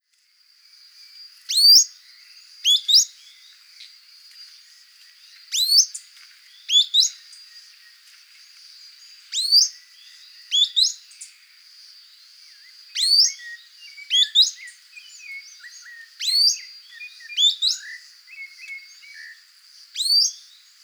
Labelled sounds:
Ochre-cheeked Spinetail (Synallaxis scutata)
- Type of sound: song
- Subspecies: whitii
- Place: Calilegua National Park, Jujuy, Argentina
- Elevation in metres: 850
- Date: 2017-11-15 18:15